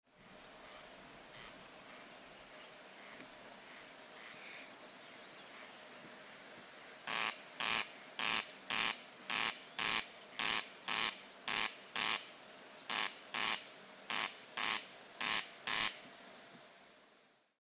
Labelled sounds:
Corn Crake (Crex crex)
- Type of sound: song
- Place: Grodno reg., Belarus
- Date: 2015-05-18